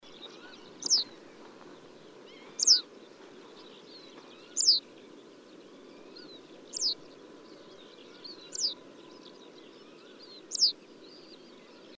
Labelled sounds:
Pallas's Reed Bunting (Emberiza pallasi)
- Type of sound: call, excitement call
- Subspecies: lydiae
- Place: Terkhiin Tsagaan Nuur, Mongolia
- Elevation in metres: 2100
- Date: 2013-06-08 17:01